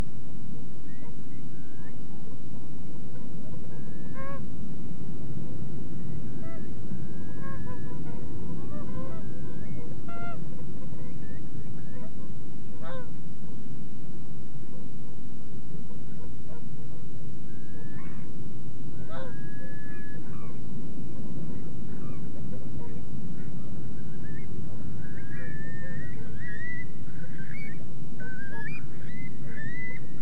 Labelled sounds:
Eurasian Curlew (Numenius arquata)
- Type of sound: nocturnal flight call
- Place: Tacumshane, Wexford, County Wexford, Ireland
- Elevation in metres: 0
- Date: 2022-03-03 18:58